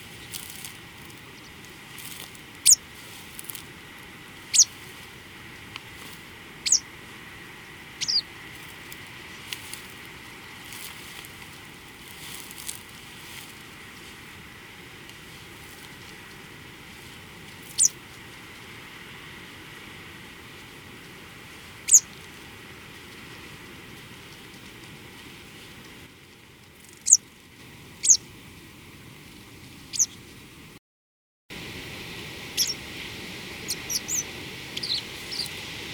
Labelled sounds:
Eastern Yellow Wagtail (Motacilla tschutschensis)